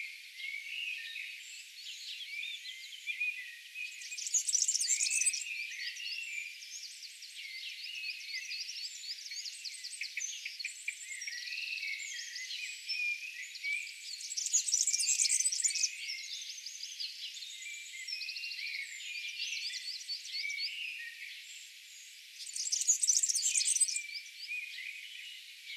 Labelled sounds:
European Serin (Serinus serinus)
- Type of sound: song